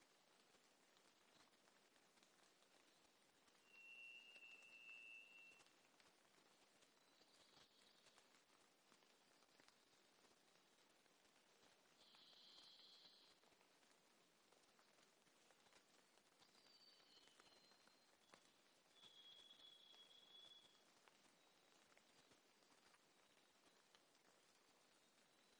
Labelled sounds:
Varied Thrush (Ixoreus naevius)
- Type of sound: song